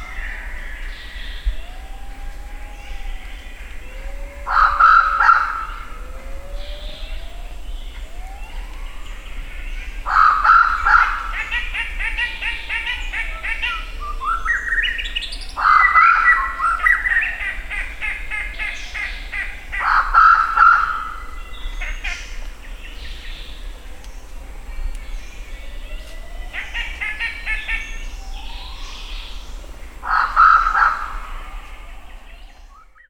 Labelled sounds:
Grey Peacock-Pheasant (Polyplectron bicalcaratum)
- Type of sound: call